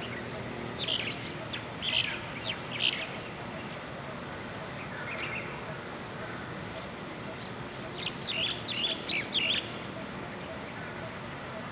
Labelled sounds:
Crested Myna (Acridotheres cristatellus)
- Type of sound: call